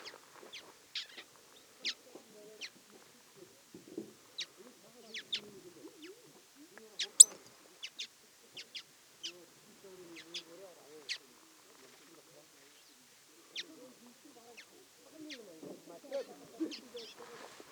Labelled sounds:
Twite (Linaria flavirostris)
- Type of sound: flight call
- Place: Chandmani, Khovd, Mongolia
- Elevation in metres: 3400
- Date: 2022-10-02 07:30